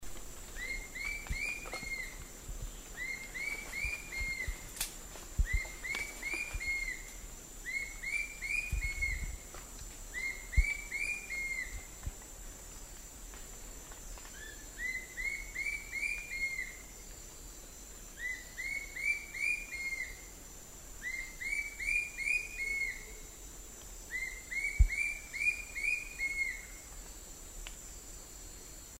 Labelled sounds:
Citron-bellied Attila (Attila citriniventris)
- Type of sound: song
- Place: Allpahuayo Mishana National Reserve, Peru
- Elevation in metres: 120
- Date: 2011-11-11